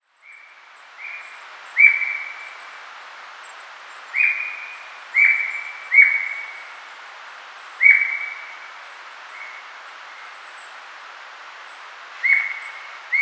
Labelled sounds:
Canada Jay (Perisoreus canadensis)
- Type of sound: call
- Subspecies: obscurus
- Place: Lake Angeles, Olympic National Park, Washington, United States
- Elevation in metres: 1300
- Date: 2021-09-30 15:00